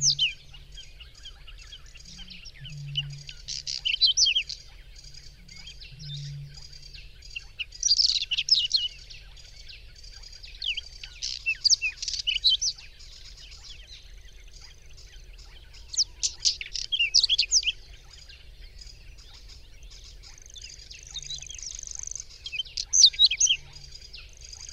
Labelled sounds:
Whinchat (Saxicola rubetra)
- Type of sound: song